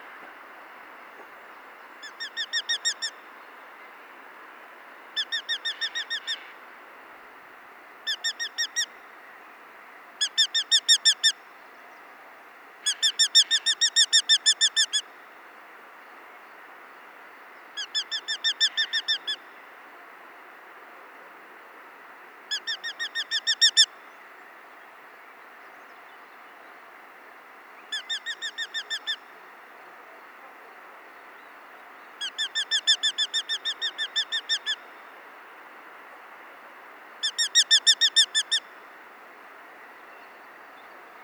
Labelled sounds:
Eurasian Hobby (Falco subbuteo)
- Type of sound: call